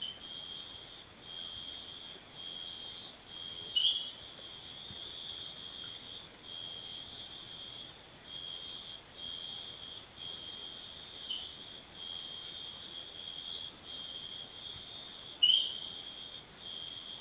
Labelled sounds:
Scale-crested Pygmy Tyrant (Lophotriccus pileatus)
- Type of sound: call